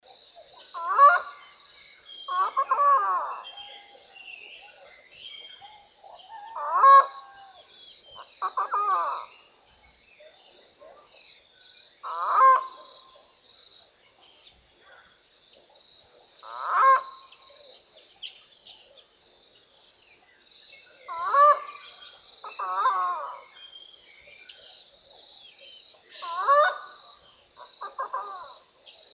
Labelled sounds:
Western Banded Snake Eagle (Circaetus cinerascens)
- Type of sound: Flight call
- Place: South Luangwa National Park Home, Zambia
- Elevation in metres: 510
- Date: 2005-05-15 10:00
- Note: A mix of a single or three-note call